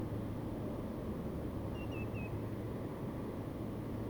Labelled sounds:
Common Greenshank (Tringa nebularia)
- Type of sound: nocturnal flight call
- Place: Marki, powiat wołomiński, mazowieckie, Poland
- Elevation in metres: 80
- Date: 2020-08-11 23:00